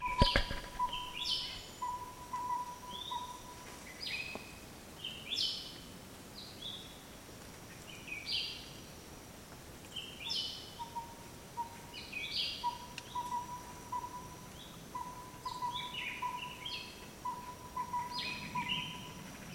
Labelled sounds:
Collared Owlet (Taenioptynx brodiei)
- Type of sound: call
- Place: Khao Yai National Park, Thailand
- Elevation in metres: 700
- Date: 2013-12-04 12:00